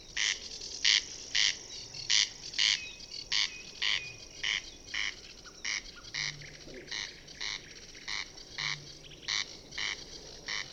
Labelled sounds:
Corn Crake (Crex crex)
- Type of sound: song